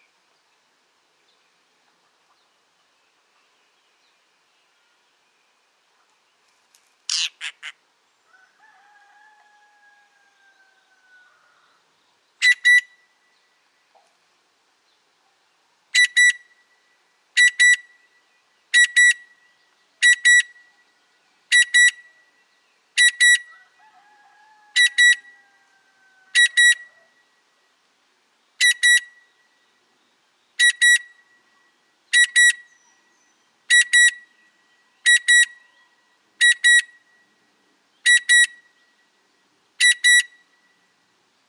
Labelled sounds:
Chestnut-winged Cuckoo (Clamator coromandus)